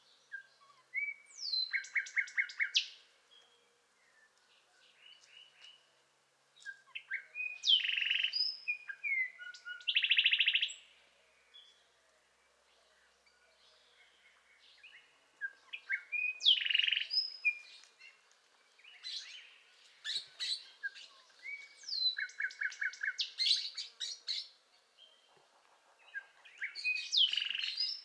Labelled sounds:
Sinaloa Wren (Thryophilus sinaloa)